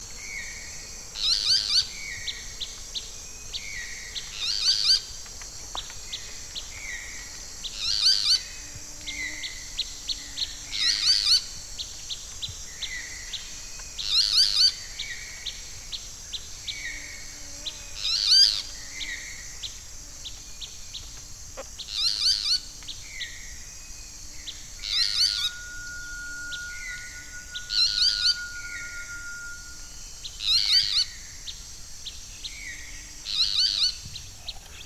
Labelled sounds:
Boat-billed Flycatcher (Megarynchus pitangua)
- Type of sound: call
- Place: Carajás, Aguas Claras area, Pará, Brazil
- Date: 2005-01-13 16:30
- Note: ID certainty 100%. (Archiv. tape 353 side B track 17 seq. A)